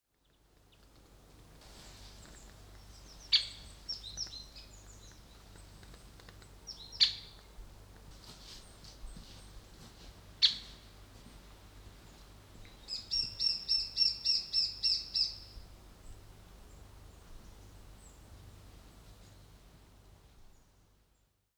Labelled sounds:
Lesser Spotted Woodpecker (Dryobates minor)
- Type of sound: alarm call, call
- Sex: female
- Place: Hällögern; Västerbotten, Sweden
- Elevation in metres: 0
- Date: 2022-09-30 13:00
- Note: First island record